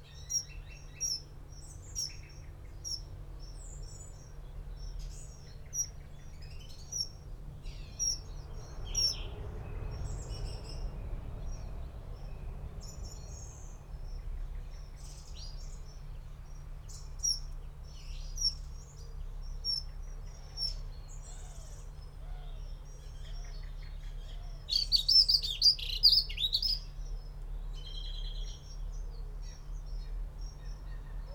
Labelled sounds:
Dunnock (Prunella modularis)